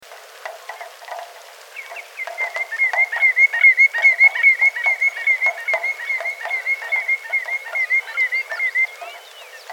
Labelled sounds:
Common Greenshank (Tringa nebularia)
- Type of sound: song
- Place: NP Kandinsky Lakes, Khanty-Mansiyskiy Autonomous Okrug, Russia, Russian Federation
- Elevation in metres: 100
- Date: 2009-06-18 13:06